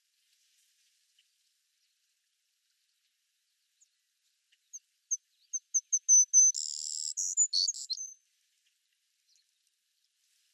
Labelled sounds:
Savannah Sparrow (Passerculus sandwichensis)
- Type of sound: song